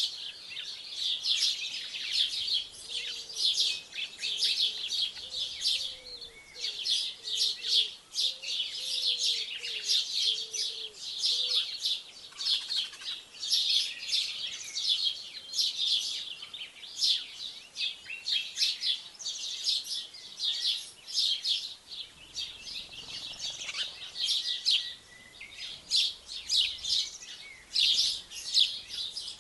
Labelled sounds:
House Sparrow (Passer domesticus)